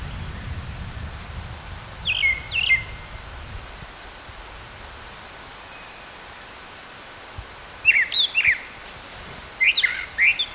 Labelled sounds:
Brown Thrasher (Toxostoma rufum)
- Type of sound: song
- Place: New Jersey Audubon's Scherman Hoffman Wildlife Sanctuary (near Bernardsville), Somerset County, New Jersey, United States
- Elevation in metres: 130
- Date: 2020-04-17 08:00
- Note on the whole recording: Audubon Nature Preserve